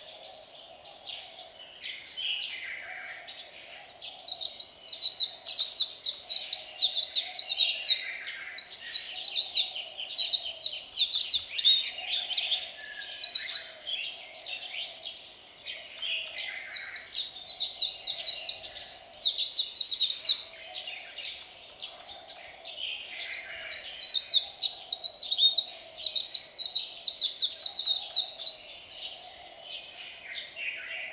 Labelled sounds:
Swinhoe's White-eye (Zosterops simplex)
- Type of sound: dawn song